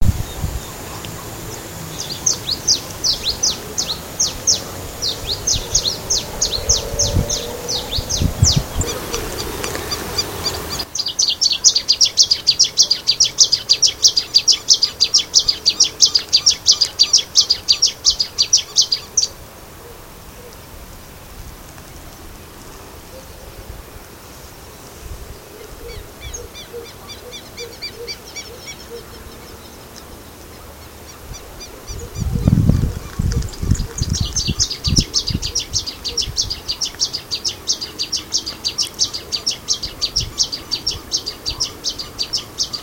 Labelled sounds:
Long-tailed Reed Finch (Donacospiza albifrons)
- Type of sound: song
- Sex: male
- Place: Laguna del Diario, Maldonado, Uruguay
- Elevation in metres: 5
- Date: 2013-02-13 17:30